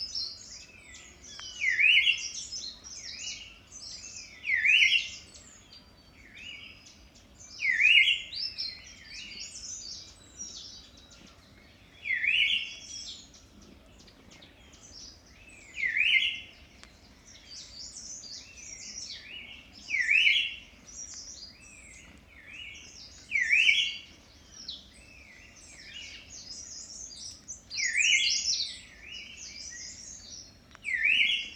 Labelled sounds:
Chestnut-crowned Laughingthrush (Trochalopteron erythrocephalum)
- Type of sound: song